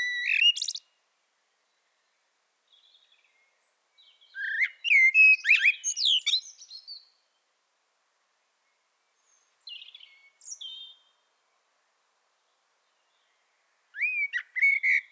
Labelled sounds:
Common Blackbird (Turdus merula)
- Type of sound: song